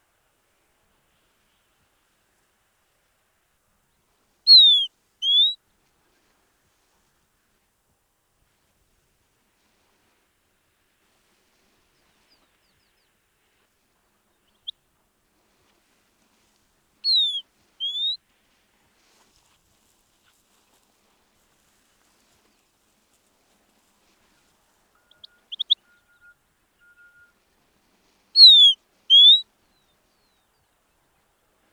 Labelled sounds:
Chocolate-vented Tyrant (Neoxolmis rufiventris)